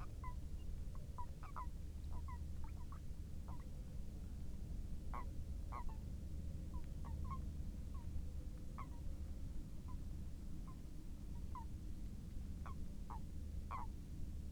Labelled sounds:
Common Toad (Bufo bufo)
- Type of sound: advertisement call